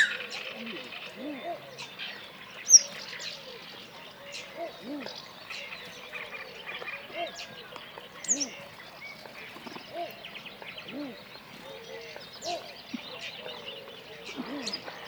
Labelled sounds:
Little Bittern (Ixobrychus minutus)
- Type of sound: song